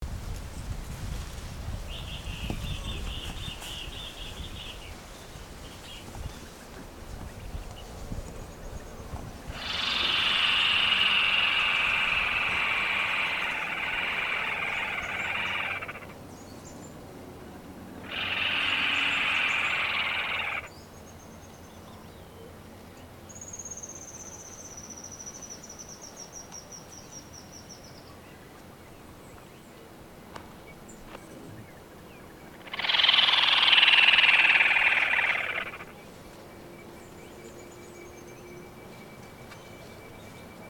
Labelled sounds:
White-throated Crake (Laterallus albigularis)
- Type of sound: song
- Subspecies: cerdaleus
- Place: Laguna Pedro Palo, Cundinamarca, Colombia
- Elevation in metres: 2000
- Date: 2010-01-20 07:30